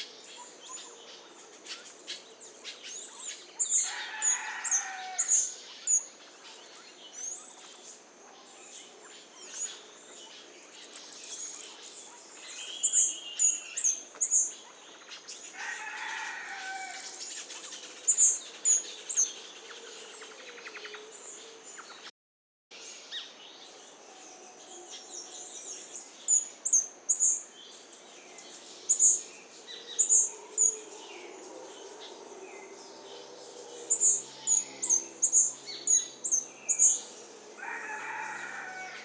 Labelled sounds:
Rufous-tailed Hummingbird (Amazilia tzacatl)
- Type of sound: song